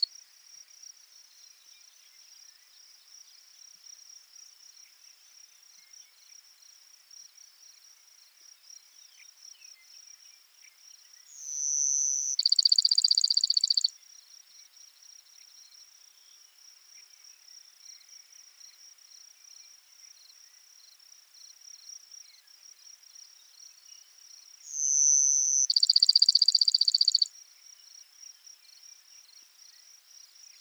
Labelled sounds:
Brewer's Sparrow (Spizella breweri)
- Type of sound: song